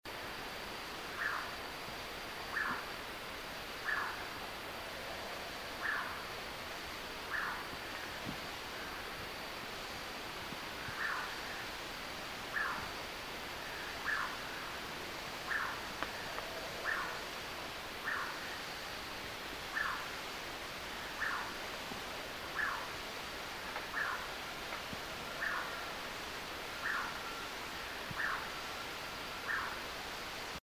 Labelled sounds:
Yucatan Poorwill (Nyctiphrynus yucatanicus)
- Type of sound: song
- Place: Rio Bravo Research Area, Orange Walk Dist., Belize
- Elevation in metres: 100
- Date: 1994-02-20
- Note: Natural song predawn. Bird unseen